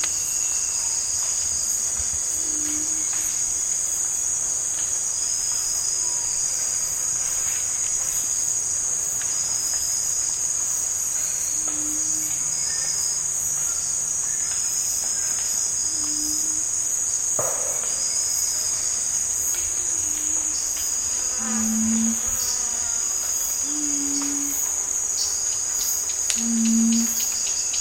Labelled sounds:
Goliath Coucal (Centropus goliath)